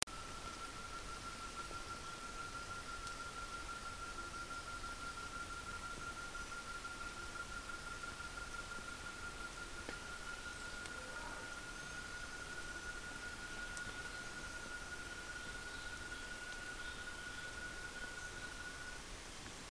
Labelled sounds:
Schwartz's Antthrush (Chamaeza turdina)
- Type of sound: song
- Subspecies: undescribed
- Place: La Aurora, Serrania de los Yariguies, Galan, Santander, Colombia
- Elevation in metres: 2750